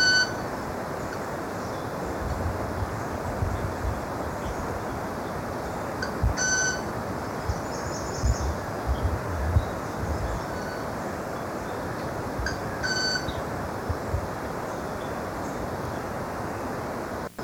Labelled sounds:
Club-winged Manakin (Machaeropterus deliciosus)
- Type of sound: song